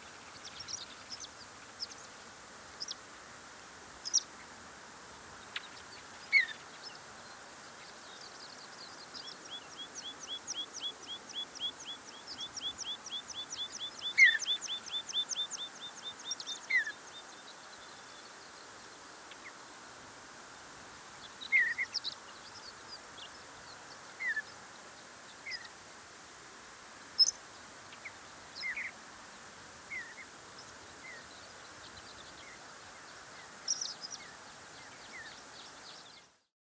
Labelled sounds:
Mountain Bluebird (Sialia currucoides)